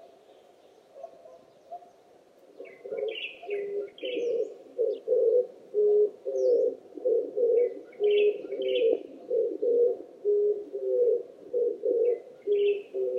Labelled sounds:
Oriental Turtle Dove (Streptopelia orientalis)
- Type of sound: song